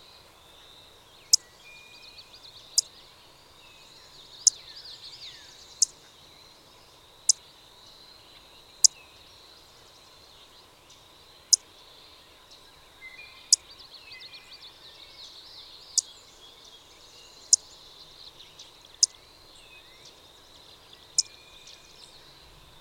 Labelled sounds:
Field Sparrow (Spizella pusilla)
- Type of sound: call